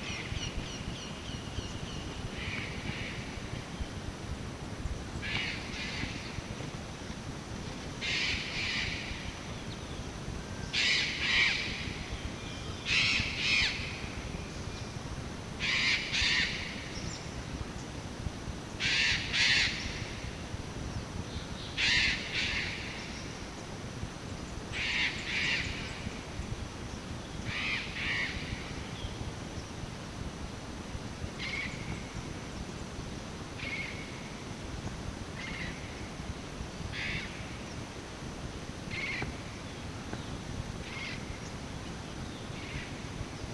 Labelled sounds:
Eclectus Parrot (Eclectus roratus)
- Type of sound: call
- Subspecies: vosmaeri
- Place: Bacan Island, Indonesia
- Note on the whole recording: Previously published on AVoCet as AV5083. Certainty: 100%. ID determined by: not specifically indicated; recordist normally sees birds recorded and indicates if any question. GPS: centroid; Googl Earth; PCR. Recorded November 1991